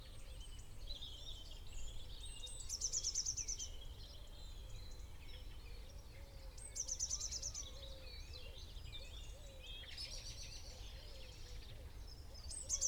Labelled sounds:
Eurasian Blue Tit (Cyanistes caeruleus)
- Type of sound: call
- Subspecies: obscurus
- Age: adult
- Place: Ryedale District, (near Helperthorpe), North Yorkshire, England, United Kingdom
- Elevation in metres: 80
- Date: 2020-01-25 07:48
- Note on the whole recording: Blue tit call ... DPA 4060 ... Zoom H5 ... lavs clipped to twigs ... not filtered ... background noise